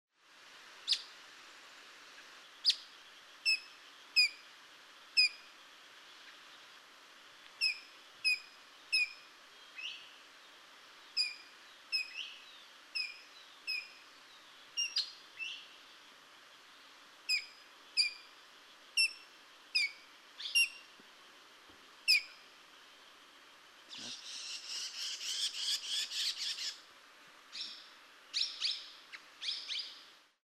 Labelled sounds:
Bronzed Drongo (Dicrurus aeneus)
- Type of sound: call
- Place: Sattal, Nainital, Uttarakhand, India
- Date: 2019-04-13 17:00
- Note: ID certainty 80%. A Drongo on its nest